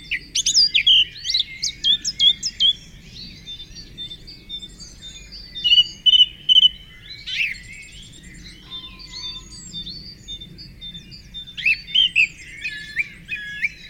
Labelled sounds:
Song Thrush (Turdus philomelos)
- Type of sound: song